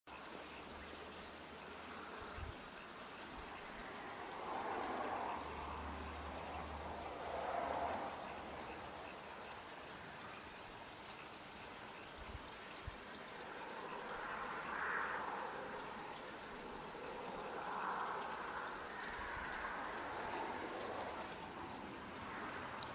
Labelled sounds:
Rufous-browed Conebill (Conirostrum rufum)
- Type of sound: begging call
- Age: juvenile
- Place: Guasca, Cundinamarca, Colombia
- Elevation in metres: 3100
- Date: 2015-01-02 08:00